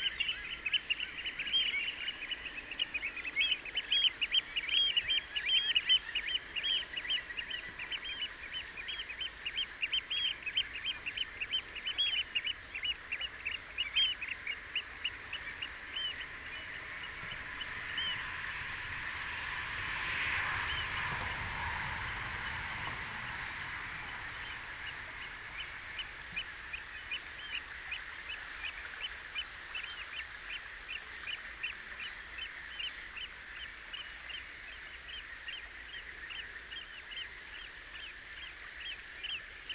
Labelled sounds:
Eurasian Oystercatcher (Haematopus ostralegus)